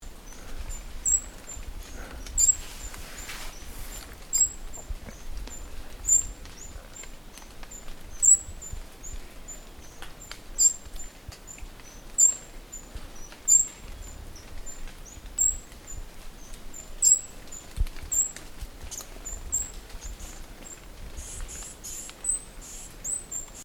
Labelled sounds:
Yellowish Flycatcher (Empidonax flavescens)
- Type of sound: begging call, call
- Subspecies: salvini
- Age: juvenile
- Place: RN Dipilto-Jalapa--Sendero Las Huellas del Mogoton (arriba del 1600 m), Nueva Segovia, Nicaragua
- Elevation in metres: 1900
- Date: 2016-06-18 09:30
- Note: Calling from low brush inside closed canopy montane cloud forest. Two young being fed by at least one adult. Unfortunately, some panting in the background from myself due to the scramble required to reach this site!